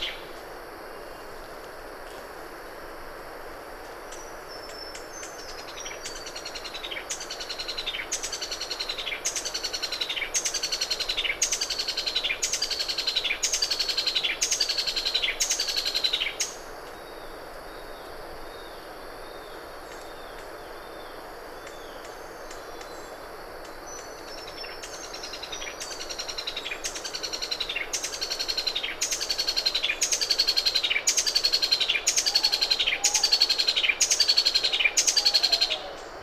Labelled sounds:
Spotted Jewel-babbler (Ptilorrhoa leucosticta)
- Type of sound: call